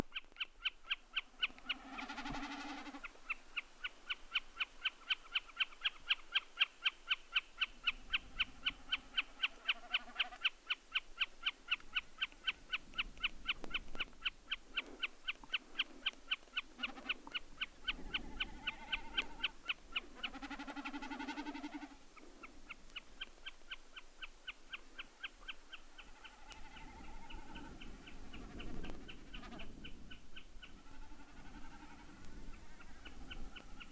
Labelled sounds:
Common Snipe (Gallinago gallinago)
- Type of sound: display, flight call
- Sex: male
- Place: Lawki Swamp, Biebrzanski NP, Gmina Trzcianne (near Stójka), moniecki, podlaskie, Poland
- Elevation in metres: 100
- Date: 2019-04-28 10:15
- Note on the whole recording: 3 ex. with one on the ground